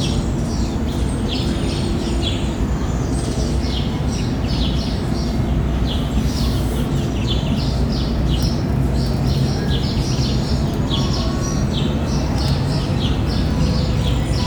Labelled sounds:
House Sparrow (Passer domesticus)
- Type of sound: call